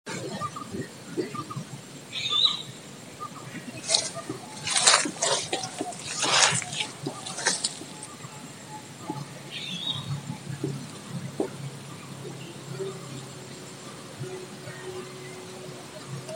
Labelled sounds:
Large Cuckooshrike (Coracina macei)
- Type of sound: flight call
- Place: Payyavoor, Kannur, Kerala, India
- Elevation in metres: 80
- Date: 2024-02-16 14:30